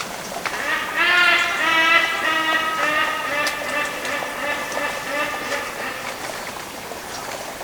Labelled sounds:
Silvery-cheeked Hornbill (Bycanistes brevis)
- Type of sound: call
- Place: Dibililo camp, Mafwemiro forest, Mpwapwa, Dodoma Region, Tanzania
- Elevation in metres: 1972
- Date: 2019-06-22 17:33